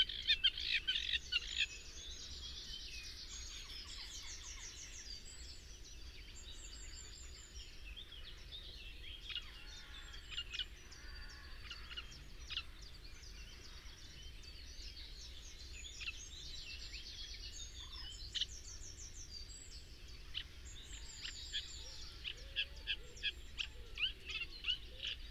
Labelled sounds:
Eurasian Reed Warbler (Acrocephalus scirpaceus)
- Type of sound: song